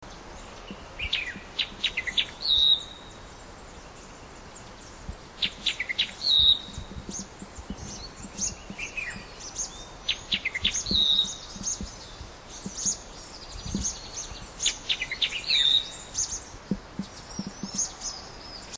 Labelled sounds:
African Yellow Warbler (Iduna natalensis)
- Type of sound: song
- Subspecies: massaica
- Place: Kitisuru, Nairobi, Kenya
- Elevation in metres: 1740
- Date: 2011-02-05 09:30